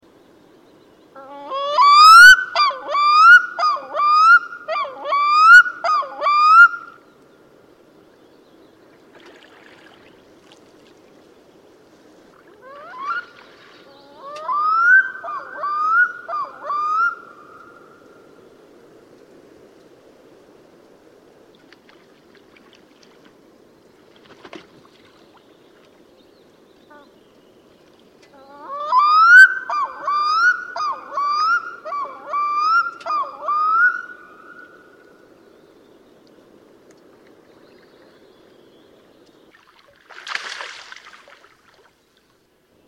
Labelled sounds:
Black-throated Loon (Gavia arctica)
- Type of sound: call, song, song and territory call
- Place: Sweden Tivedens National Park, Västergötland, Sweden
- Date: 2012-05-19 16:14